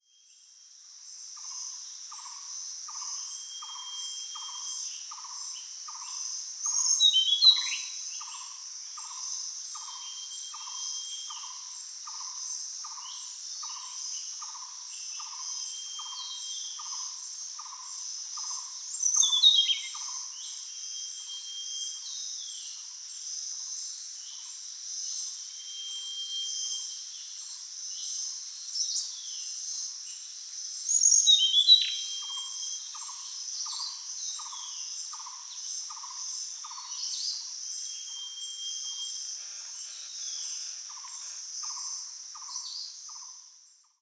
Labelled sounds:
Green Cochoa (Cochoa viridis)
- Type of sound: call, song
- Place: Doi Suthep-Pui NP, Thailand
- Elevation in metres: 1600
- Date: 2022-04-09 10:30